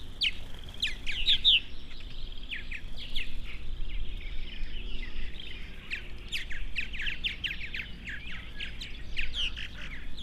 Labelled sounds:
Purple Martin (Progne subis)